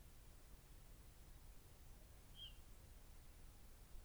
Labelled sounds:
Little Ringed Plover (Charadrius dubius)
- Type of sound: nocturnal flight call
- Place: Great Britain (near Ulverston), Cumbria, England, United Kingdom
- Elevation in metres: 20
- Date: 2020-05-07 23:53